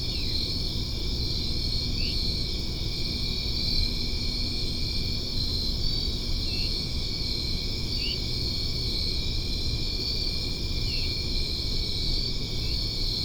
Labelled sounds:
Veery (Catharus fuscescens)
- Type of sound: nocturnal flight call
- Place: Elkins Park, PA, United States
- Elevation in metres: 60
- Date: 2023-09-14 00:58